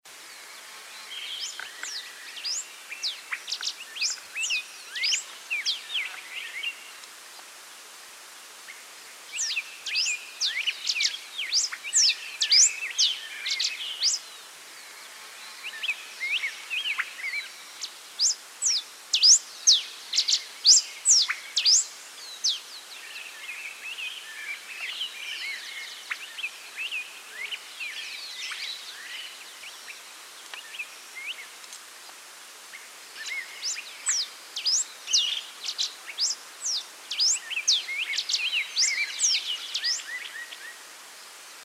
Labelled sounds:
Ringed Warbling Finch (Microspingus torquatus)
- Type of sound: song
- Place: Tunal, Comarapa, Santa Cruz, Bolivia
- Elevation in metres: 1720
- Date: 2021-02-20 17:45
- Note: DCB 824-6